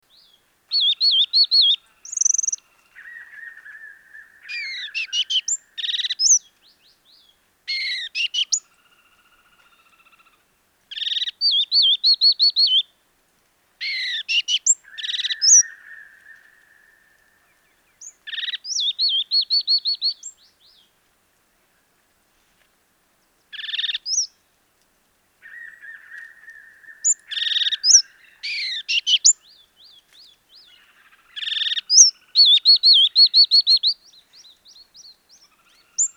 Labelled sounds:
Masked Gnatcatcher (Polioptila dumicola)
- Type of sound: song
- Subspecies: saturata
- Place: Rio Mizque canyon mouth, W Saipina, Santa Cruz, Bolivia
- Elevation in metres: 1400
- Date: 2013-08-17 10:20
- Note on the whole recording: natural vocalization; song from the male of a pair of birds moving through dense, dry scrub in a steep, rocky gully